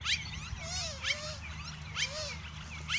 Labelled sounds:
Blue-faced Honeyeater (Entomyzon cyanotis)
- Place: Griffith Airport and Golf Course, Australia
- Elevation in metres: 140
- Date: 2020-07-31 13:59